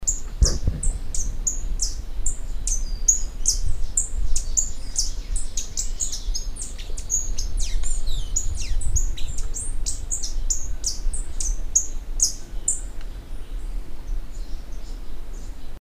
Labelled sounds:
Lazuline Sabrewing (Campylopterus falcatus)
- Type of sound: call
- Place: RNA Hormiguero de Torcoroma, Ocaña, Norte de Santander, Colombia
- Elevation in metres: 1660
- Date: 2007-06-20 05:50
- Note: Natural vocalizations, from a presumably perched (not see) bird